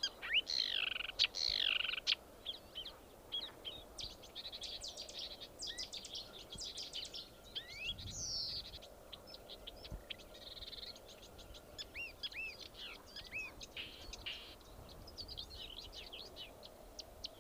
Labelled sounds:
Marsh Warbler (Acrocephalus palustris)
- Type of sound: song